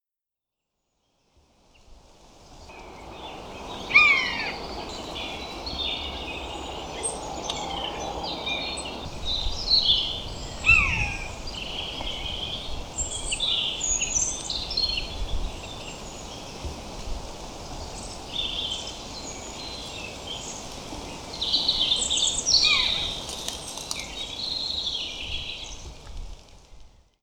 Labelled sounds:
Common Buzzard (Buteo buteo)
- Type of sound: call
- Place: Latronico, Province of Potenza, Basilicata, Italy
- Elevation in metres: 850
- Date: 2022-03-13 10:09